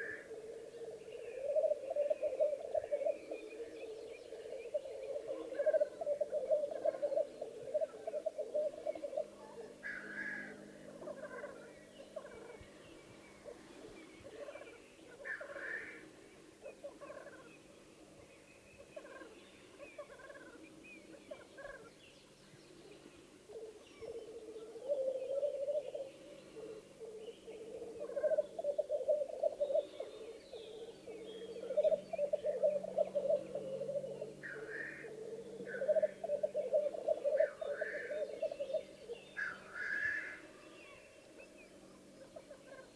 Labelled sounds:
Black Grouse (Lyrurus tetrix)
- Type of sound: lekking/play